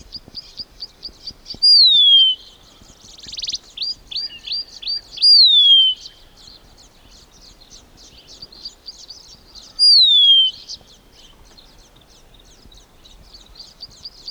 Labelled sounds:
Rufous-naped Lark (Mirafra africana)
- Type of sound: call